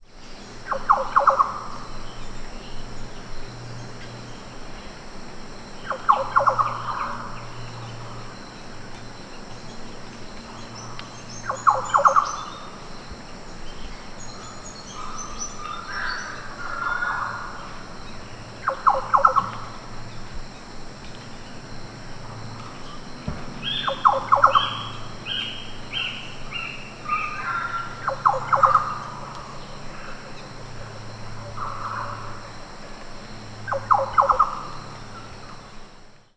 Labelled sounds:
Black Butcherbird (Melloria quoyi)
- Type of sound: song
- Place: MacAlister Range, Cairns Regional, Queensland, Australia
- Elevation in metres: 90
- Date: 2012-09-13 07:30